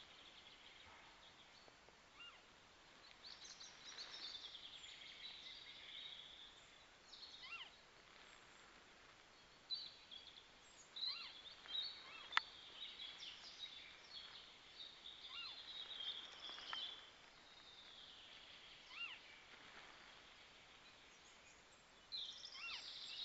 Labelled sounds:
Western Marsh Harrier (Circus aeruginosus)